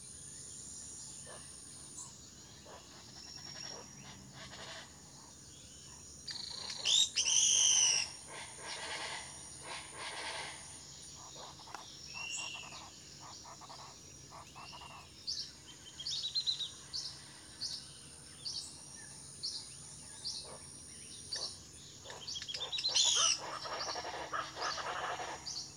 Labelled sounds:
Pale-eyed Pygmy Tyrant (Atalotriccus pilaris)
- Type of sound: song